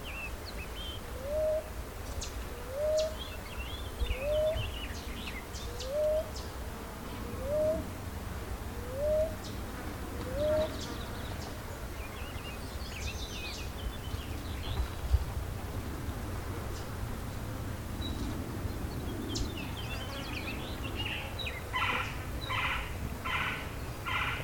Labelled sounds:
Common Ground Dove (Columbina passerina)
- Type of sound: song